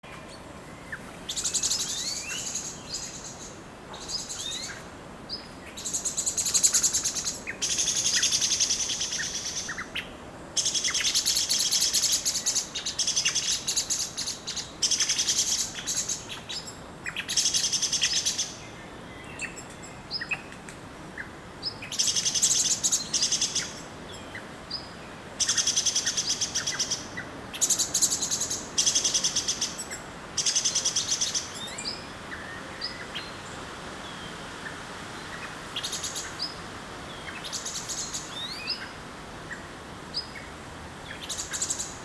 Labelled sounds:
Song Thrush (Turdus philomelos)
- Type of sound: alarm call
- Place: Cheboksary, gorod Cheboksary, Республика Чувашская - Чувашия, Russian Federation
- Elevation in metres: 190
- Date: 2014-06-09 11:30